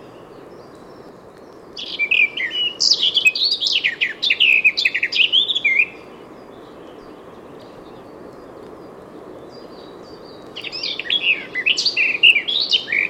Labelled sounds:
Garden Warbler (Sylvia borin)
- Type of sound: song